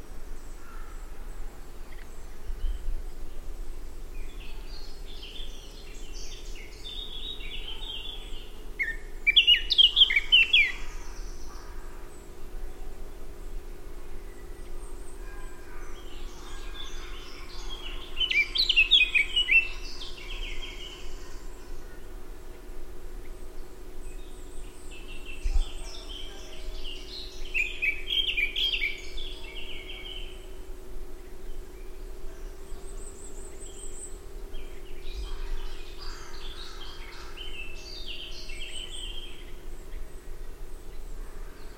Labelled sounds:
Eurasian Blackcap (Sylvia atricapilla)
- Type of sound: song